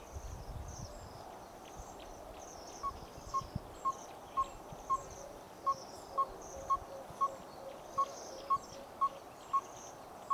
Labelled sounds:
Yellow-rumped Tinkerbird (Pogoniulus bilineatus)
- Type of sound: masl approx song
- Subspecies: leucolaimus
- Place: Shai Hills Reserve, Ghana
- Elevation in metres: 30
- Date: 2021-10-28 10:30